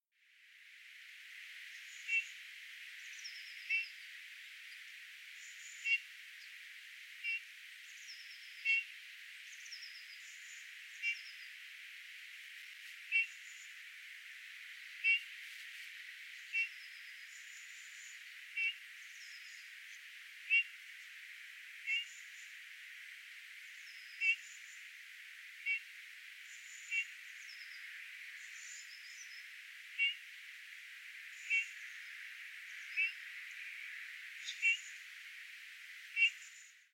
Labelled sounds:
Eurasian Bullfinch (Pyrrhula pyrrhula)
- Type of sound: call
- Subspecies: pyrrhula
- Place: Hersfeld-Rotenburg (near Rotenburg), Kassel, Hessen, Germany
- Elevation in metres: 190
- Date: 2015-12-20 15:00